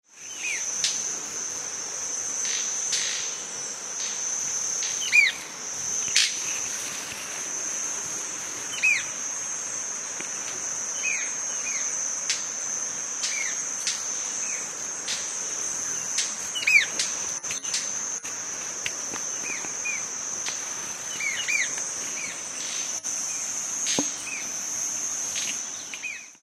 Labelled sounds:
Golden-collared Manakin (Manacus vitellinus)
- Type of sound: song
- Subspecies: viridiventris
- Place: Sendero Ecológico Guásimo, La Virginia, Risaralda, Colombia
- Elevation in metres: 1000
- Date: 2018-07-14 07:30